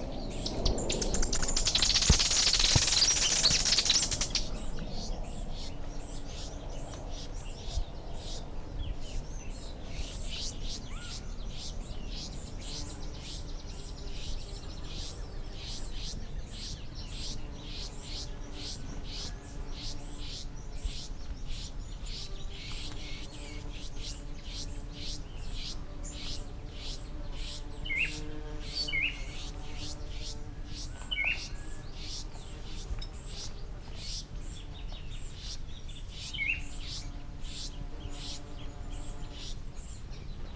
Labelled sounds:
Superciliaried Hemispingus (Thlypopsis superciliaris)
- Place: PNN Chicaque, vereda Mosquera, Colombia
- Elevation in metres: 2538
- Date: 2000-05-31